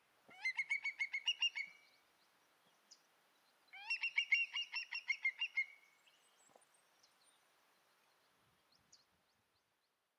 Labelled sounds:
Eurasian Whimbrel (Numenius phaeopus)
- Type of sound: call
- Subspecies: phaeopus
- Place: Lagune de Somone, Senegal
- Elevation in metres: 0
- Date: 2016-05-15 08:30
- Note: Single bird calling while flying over the mangrove